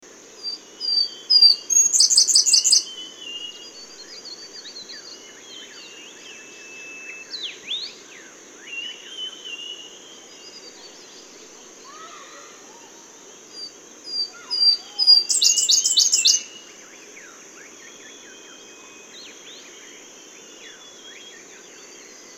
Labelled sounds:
Indian Blue Robin (Larvivora brunnea)
- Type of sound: song
- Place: Eaglenest Wildlife Sanctuary, Arunachal Pradesh, India
- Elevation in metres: 2100
- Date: 2009-06-03